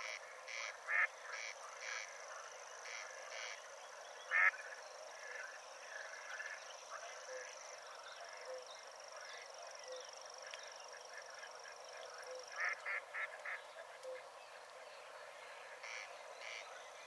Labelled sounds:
Corn Crake (Crex crex)
- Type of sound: song